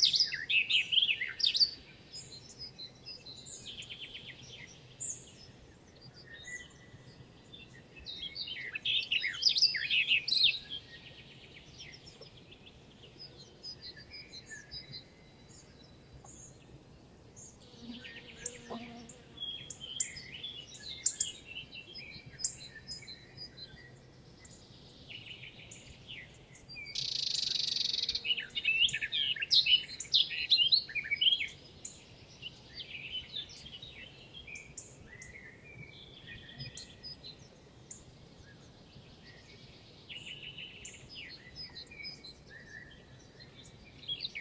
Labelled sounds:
Barred Warbler (Curruca nisoria)